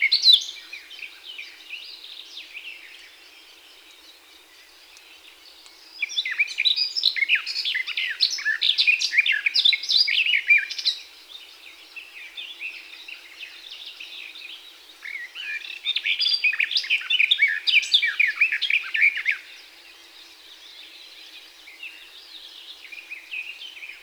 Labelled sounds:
Garden Warbler (Sylvia borin)
- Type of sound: song